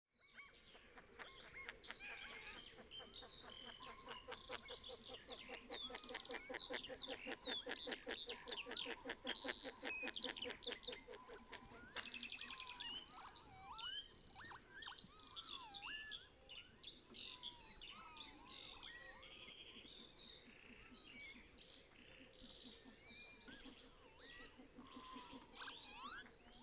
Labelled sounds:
Northern Lapwing (Vanellus vanellus)
- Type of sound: song
- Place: Ryholm, Västergötland, Sweden
- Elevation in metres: 90
- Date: 2016-04-11 19:46